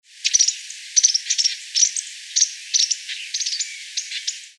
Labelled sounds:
Dark-bellied Cinclodes (Cinclodes patagonicus)
- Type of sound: song
- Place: PN Lanin, Lago Quillen, Neuquen, Argentina
- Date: 2004-04-02